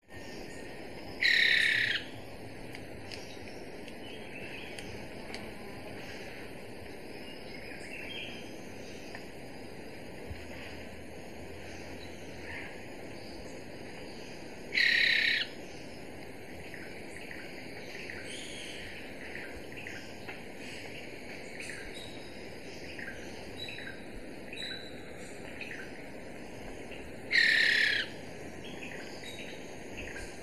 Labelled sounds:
Collared Trogon (Trogon collaris)
- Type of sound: call
- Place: Andes, Distrito Metropolitano de Quito, Pichincha, Ecuador
- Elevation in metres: 1300
- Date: 2013-01-19 10:00